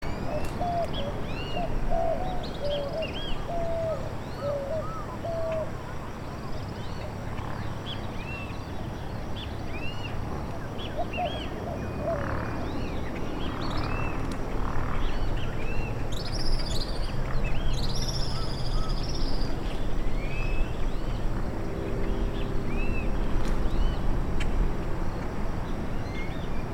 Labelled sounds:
White-winged Dove (Zenaida asiatica)
- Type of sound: song
- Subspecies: australis
- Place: Sámara, Provincia de Guanacaste, Costa Rica
- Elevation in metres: 10
- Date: 2017-01-18 06:30